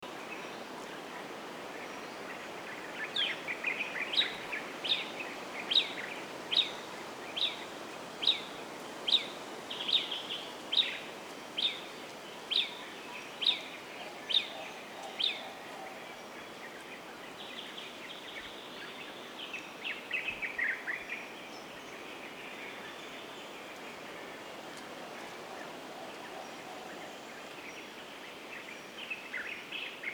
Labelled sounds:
Least Honeyguide (Indicator exilis)
- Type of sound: song
- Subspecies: pachyrhynchus
- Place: Lembus Central, Eldama Ravine, Baringo County, Kenya
- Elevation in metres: 2500
- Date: 2020-03-11 12:00